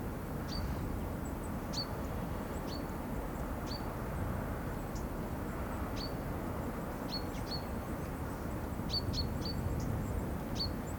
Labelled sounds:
Common Chaffinch (Fringilla coelebs)
- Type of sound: call
- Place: De Cocksdorp, Texel, Noord-Holland, Netherlands
- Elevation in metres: 0
- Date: 2015-10-18 11:00